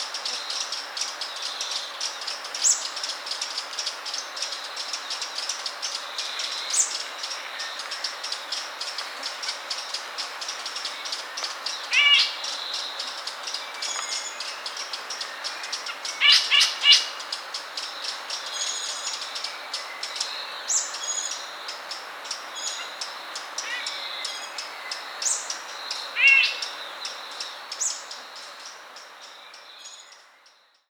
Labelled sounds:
Grey-eyed Bulbul (Iole propinqua)
- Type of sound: alarm call